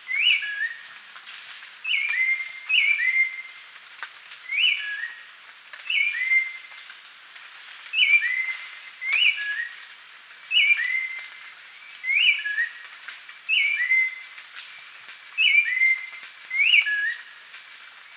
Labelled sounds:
White-breasted Wood Wren (Henicorhina leucosticta)
- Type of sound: song